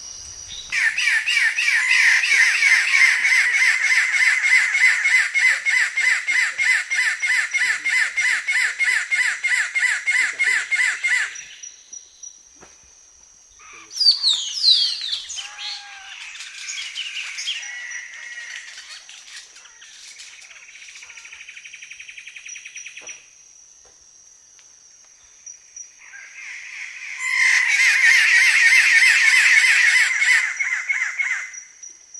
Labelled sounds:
Standardwing (Semioptera wallacii)